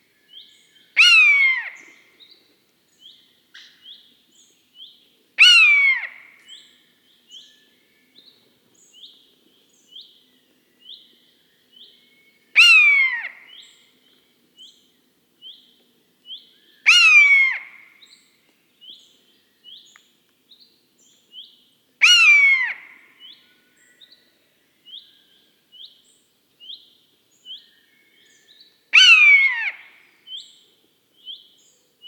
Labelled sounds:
Common Buzzard (Buteo buteo)
- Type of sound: alarm call